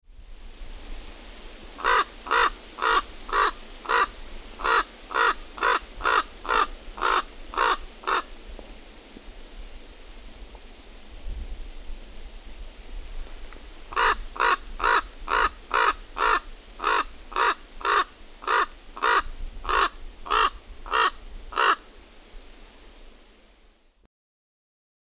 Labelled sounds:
Northern Raven (Corvus corax)
- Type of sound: call
- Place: Gmina Szreńsk, mławski, mazowieckie, Poland
- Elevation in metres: 110
- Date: 2019-05-06 09:00